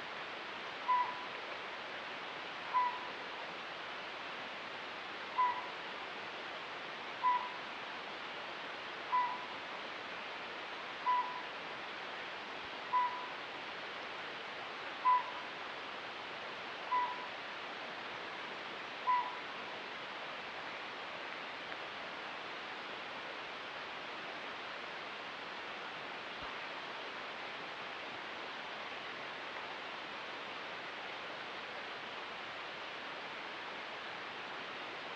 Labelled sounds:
Northern Pygmy Owl (Glaucidium californicum)
- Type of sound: song